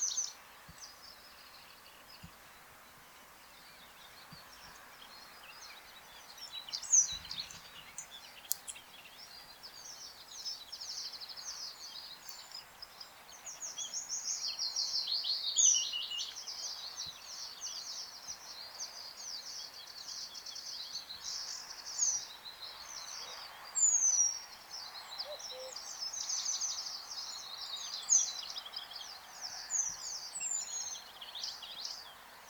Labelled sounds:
Eurasian Penduline Tit (Remiz pendulinus)
- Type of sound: song